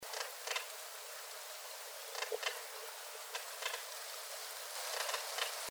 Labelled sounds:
Crested Caracara (Caracara plancus)
- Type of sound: song
- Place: Laguna del Guio, Morelia, Caquetá, Colombia
- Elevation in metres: 260
- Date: 2021-03-06 16:30